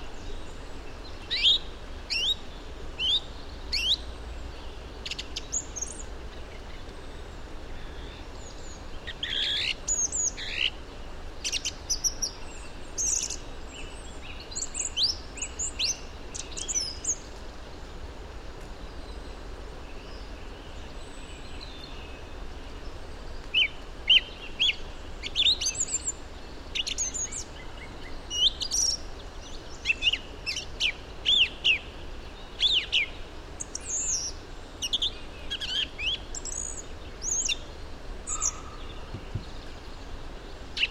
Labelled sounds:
Song Thrush (Turdus philomelos)
- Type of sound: song